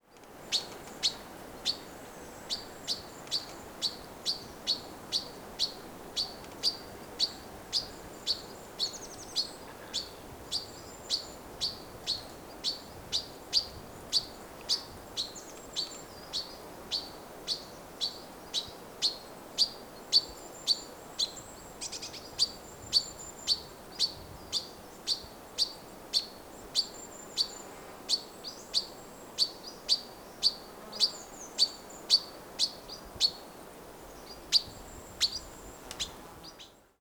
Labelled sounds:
European Pied Flycatcher (Ficedula hypoleuca)
- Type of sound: call
- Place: Sierra Norte (near Rascafría), Madrid, Comunidad de Madrid, Spain
- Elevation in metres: 1600
- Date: 2016-08-20 13:00